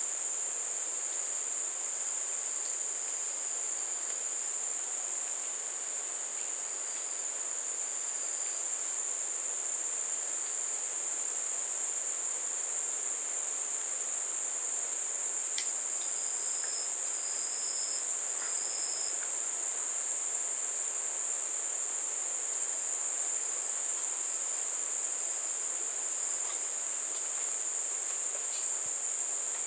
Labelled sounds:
Amazonian Black Tyrant (Knipolegus poecilocercus)
- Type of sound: song